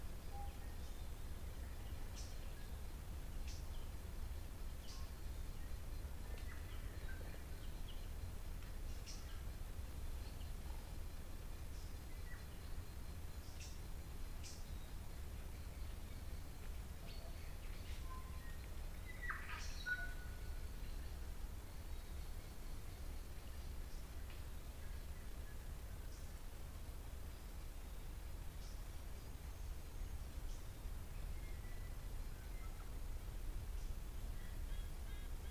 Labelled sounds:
Stitchbird (Notiomystis cincta)
- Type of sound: call
- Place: Rotokare Scenic Reserve (near Rawhitiroa), South Taranaki District, Taranaki, New Zealand
- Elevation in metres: 190
- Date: 2017-05-02 16:15